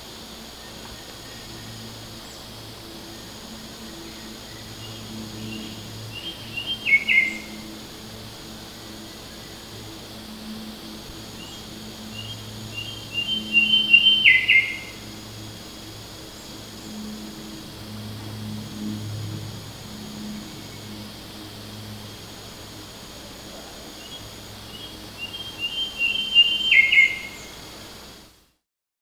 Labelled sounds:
Rusty Whistler (Pachycephala hyperythra)
- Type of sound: song